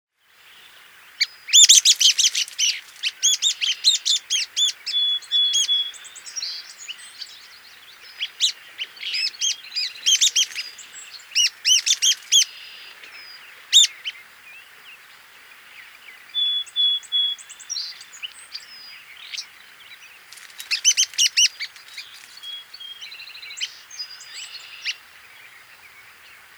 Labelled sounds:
Willow Flycatcher (Empidonax traillii)
- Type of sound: call, song
- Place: Marlborough (near Green Lane), Montgomery, Pennsylvania, United States
- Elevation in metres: 110
- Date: 2014-06-08 08:30
- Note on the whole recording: interaction calls between two birds, both singing so probably males, a third bird nearby possibly the female